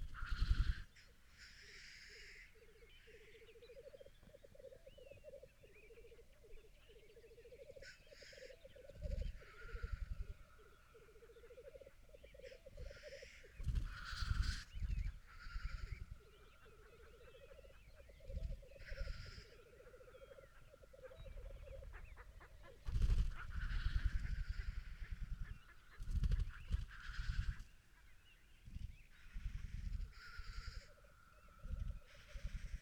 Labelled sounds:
Black Grouse (Lyrurus tetrix)